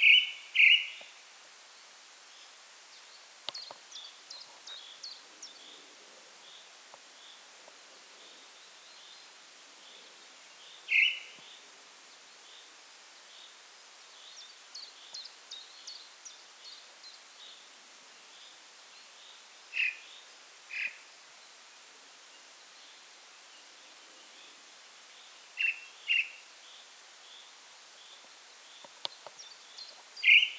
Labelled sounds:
Ring Ouzel (Turdus torquatus)
- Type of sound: call